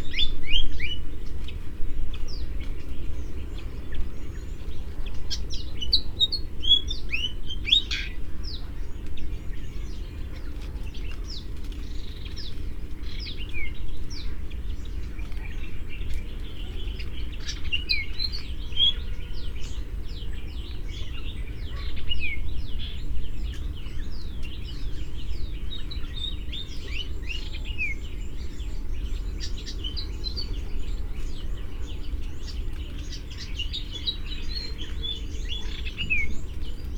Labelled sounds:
White-spotted Fantail (Rhipidura albogularis)
- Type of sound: song